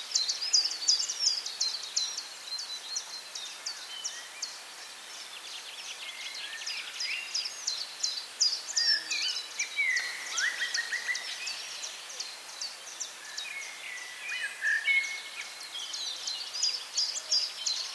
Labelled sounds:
Common Blackbird (Turdus merula)
- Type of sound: song